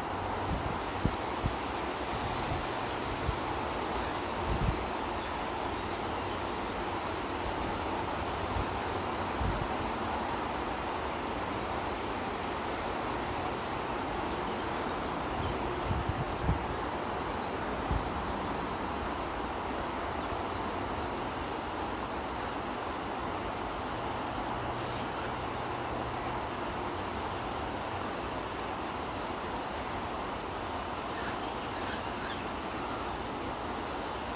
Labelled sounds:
Common Grasshopper Warbler (Locustella naevia)
- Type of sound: song